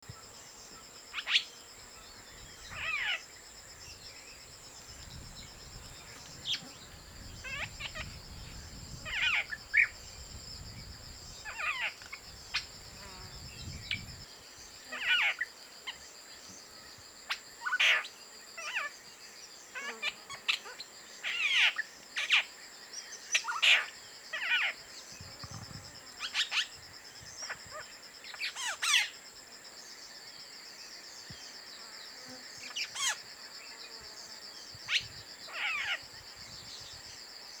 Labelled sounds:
Greater Blue-eared Starling (Lamprotornis chalybaeus)
- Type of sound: song
- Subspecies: cyaniventris
- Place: Ruma National Park, Kenya
- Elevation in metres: 1200
- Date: 2020-03-06 11:30